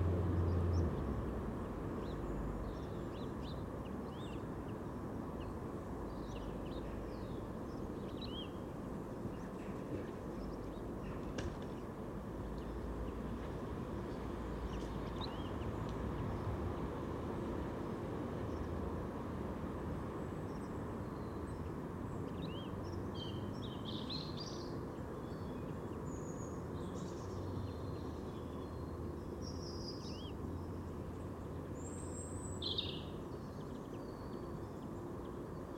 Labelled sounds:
Woodlark (Lullula arborea)
- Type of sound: flight call
- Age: adult
- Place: Chesterton, Cambridge, United Kingdom
- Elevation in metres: 10
- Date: 2022-10-09 07:35
- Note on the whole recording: Flight calls as bird flew over my garden